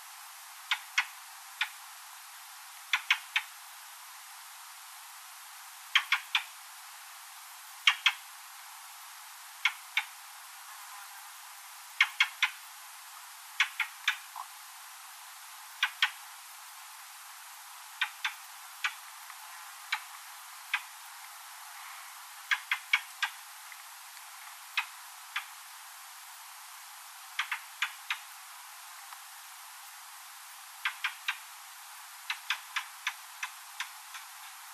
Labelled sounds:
Ring Ouzel (Turdus torquatus)
- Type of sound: alarm call